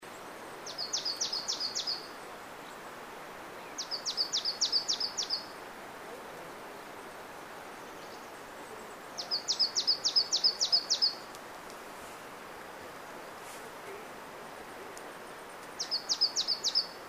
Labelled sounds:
Coal Tit (Periparus ater)
- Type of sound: song
- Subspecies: ptilosus
- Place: Alishan Township, Chiayi County, Taiwan Province, Taiwan
- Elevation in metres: 3400
- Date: 2015-06-29 13:42
- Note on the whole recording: Typical song of an individual singing atop of the Taiwan White Fir